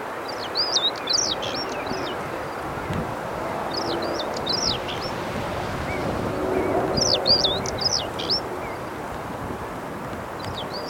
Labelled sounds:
European Stonechat (Saxicola rubicola)